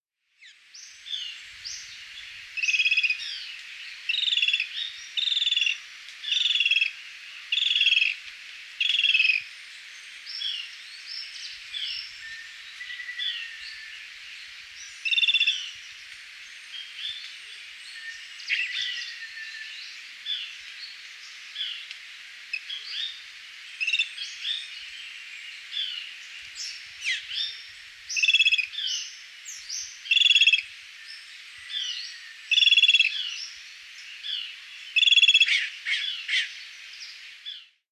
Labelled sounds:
White-bellied Pygmy Tyrant (Myiornis albiventris)
- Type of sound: song
- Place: Villa Rica Coffee plantations, Pasco, Peru
- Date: 2008-08-02 07:00
- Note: ID certainty 100%. (Archiv. tape 535 side A track 137 seq. A)